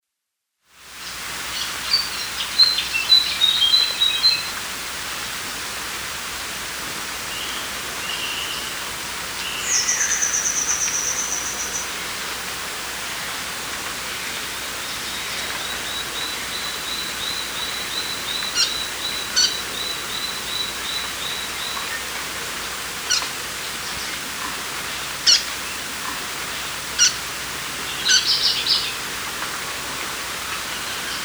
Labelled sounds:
Dimorphic Fantail (Rhipidura brachyrhyncha)
- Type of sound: call, song
- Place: Tari Gap, above 'Ambua Lodge', Southern Highlands, Papua New Guinea
- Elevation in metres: 2700
- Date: 1993-10-02 07:20